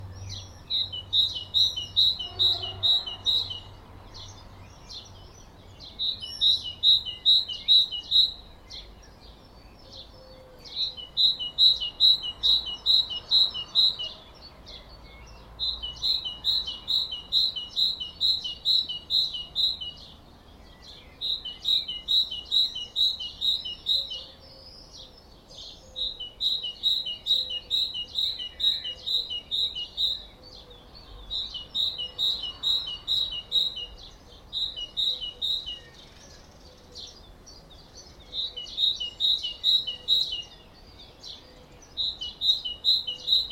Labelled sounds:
Great Tit (Parus major)
- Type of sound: song
- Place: Poitiers, Vienne, Nouvelle-Aquitaine, France
- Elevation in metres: 100
- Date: 2018-05-27 09:30